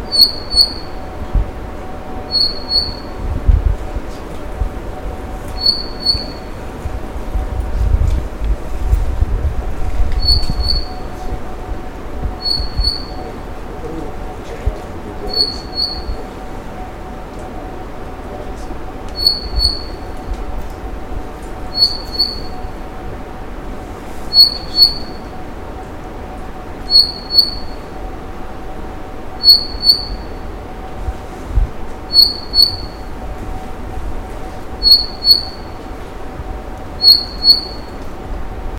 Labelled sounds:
Black-collared Jay (Cyanolyca armillata)
- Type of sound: song